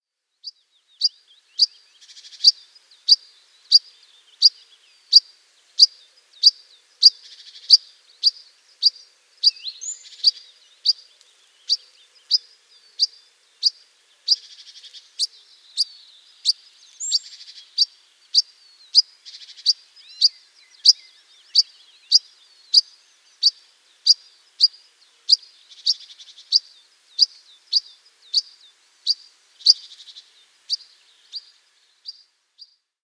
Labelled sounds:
European Pied Flycatcher (Ficedula hypoleuca)
- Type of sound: alarm call, call
- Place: Staupshaugen, Levanger, Nord-Trøndelag, Norway
- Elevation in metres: 20
- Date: 2015-07-06 06:00